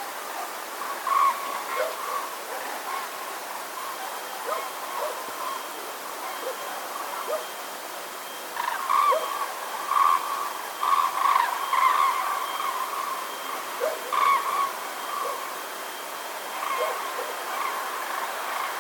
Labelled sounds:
Common Crane (Grus grus)
- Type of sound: nocturnal flight call